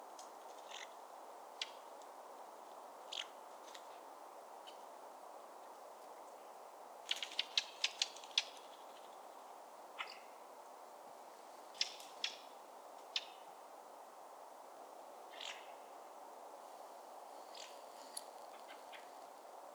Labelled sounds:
Ring Ouzel (Turdus torquatus)
- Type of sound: call
- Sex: male
- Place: Baggböle, Umeå, Västerbottens län, Sweden
- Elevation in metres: 10
- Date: 2017-10-23 13:00